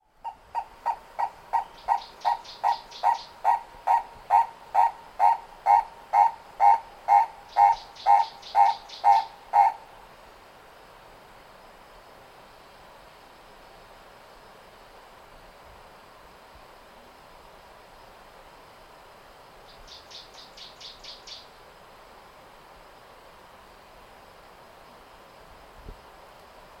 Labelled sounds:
Purple-crested Turaco (Gallirex porphyreolophus)
- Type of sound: call
- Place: Bushbuckridge (near Sabie Park), Ehlanzeni, Mpumalanga, South Africa
- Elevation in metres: 320
- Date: 2017-03-28 16:00
- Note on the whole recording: Bird calling from tall tree close to Sabie River. Pulsing tail when calling